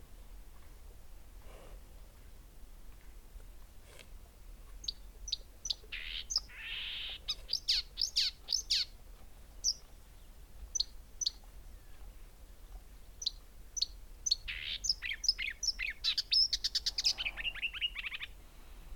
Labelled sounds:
Marsh Warbler (Acrocephalus palustris)
- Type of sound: song